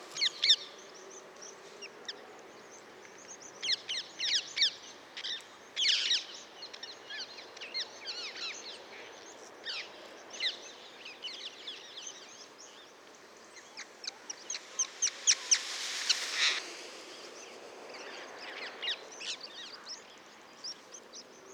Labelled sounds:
Rose-ringed Parakeet (Psittacula krameri)
- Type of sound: call, flight call
- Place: Gif-sur-Yvette, Essonne, Île-de-France, France
- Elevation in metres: 70
- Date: 2020-11-28 17:00